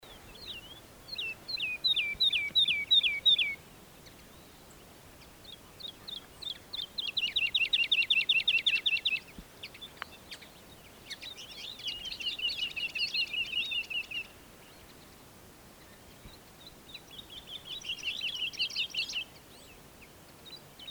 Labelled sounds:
Woodlark (Lullula arborea)
- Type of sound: song
- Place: Páramos del Duratón (near Carrascal del Río), Segovia, Castilla y León, Spain
- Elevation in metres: 950
- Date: 2022-03-29 09:54